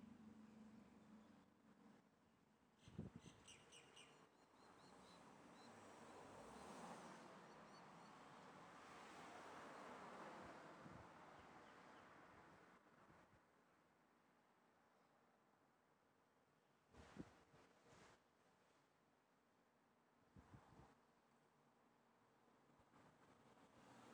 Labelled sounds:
Common Myna (Acridotheres tristis)
- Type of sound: song